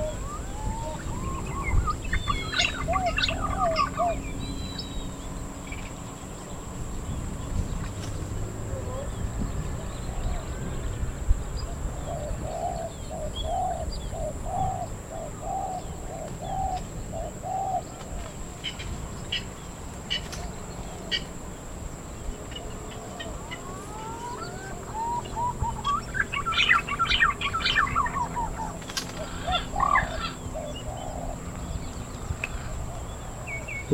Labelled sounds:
Pink-necked Green Pigeon (Treron vernans)
- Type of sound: song